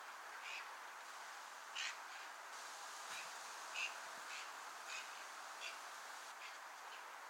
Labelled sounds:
Western Cattle Egret (Bubulcus ibis)
- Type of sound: call
- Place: Allonnes, Sarthe, Pays de la Loire, France
- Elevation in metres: 50
- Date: 2020-12-22 17:30